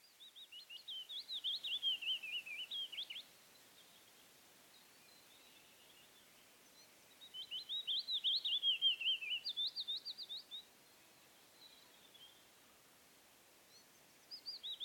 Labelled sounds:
Willow Warbler (Phylloscopus trochilus)
- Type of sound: song
- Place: Kudowa-Zdrój, Kłodzko County, Lower Silesian Voivodeship, Poland
- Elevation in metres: 850
- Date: 2022-05-12 19:40